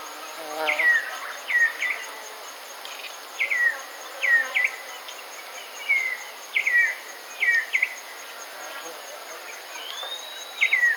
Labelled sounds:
African Emerald Cuckoo (Chrysococcyx cupreus)
- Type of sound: song